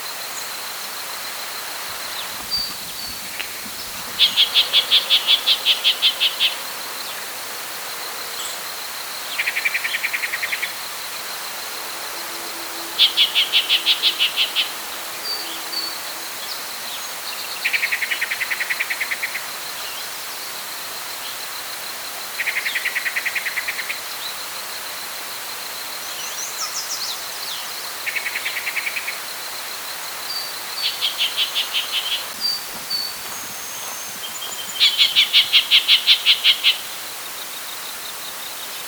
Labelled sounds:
Yellow-breasted Chat (Icteria virens)
- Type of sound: song